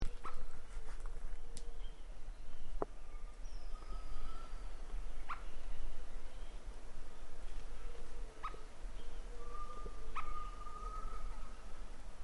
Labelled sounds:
Creamy-bellied Thrush (Turdus amaurochalinus)
- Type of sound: call
- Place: Pantanal Wildlife Center, MT, Brazil
- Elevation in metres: 110
- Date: 2011-09-01 16:50